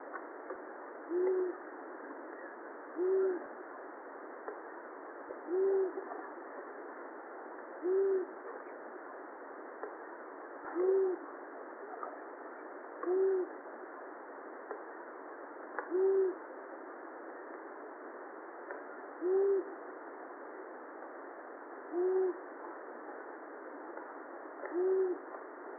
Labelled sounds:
Long-eared Owl (Asio otus)
- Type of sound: song
- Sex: male
- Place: Sainte-Engrâce, Pyrénées-Atlantiques, Aquitaine, France
- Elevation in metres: 1400
- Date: 2017-03-29 21:30